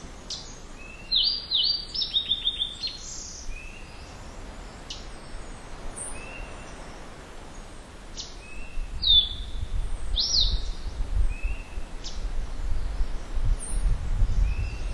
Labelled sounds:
Sooty Fox Sparrow (Passerella unalaschcensis)
- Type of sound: song